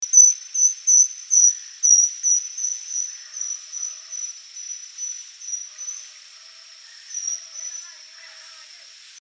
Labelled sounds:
White-crowned Forktail (Enicurus leschenaulti)
- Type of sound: call
- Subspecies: leschenaulti
- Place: Pura Luhur Batukaru, Bali, Indonesia
- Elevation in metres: 850
- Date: 2017-08-26 15:36
- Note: "Javan Forktail"